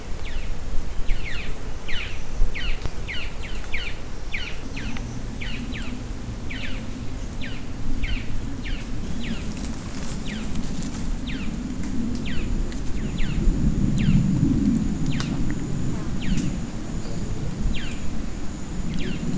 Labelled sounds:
Cherrie's Antwren (Myrmotherula cherriei)
- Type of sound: call
- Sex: female
- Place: San Martín, Meta, Colombia
- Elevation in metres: 170
- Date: 2018-11-21 10:39